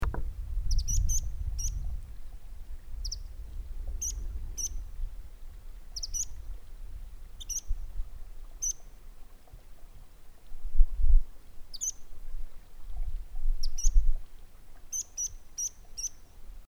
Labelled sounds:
Meadow Pipit (Anthus pratensis)
- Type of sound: call, flight call
- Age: adult
- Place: Out Skerries, Shetland Islands, Scotland, United Kingdom
- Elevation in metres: 0
- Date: 2022-08-12 14:00
- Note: Series of calls from bird around buildings near shore